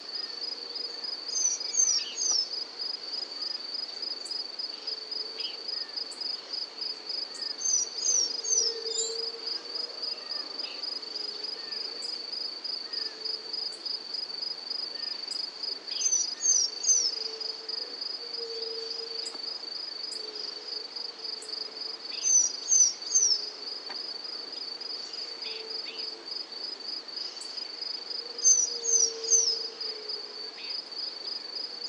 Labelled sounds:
Chestnut-headed Tanager (Thlypopsis pyrrhocoma)
- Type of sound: song
- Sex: male
- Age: adult
- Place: Laurentino, State of Santa Catarina, Brazil
- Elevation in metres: 380
- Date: 2022-05-27 08:00